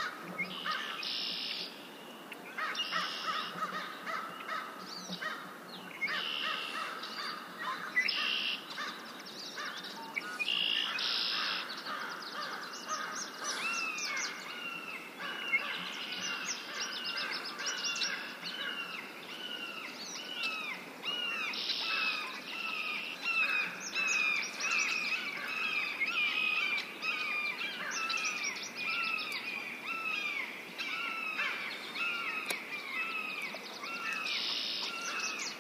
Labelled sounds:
Red-shouldered Hawk (Buteo lineatus)
- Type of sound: call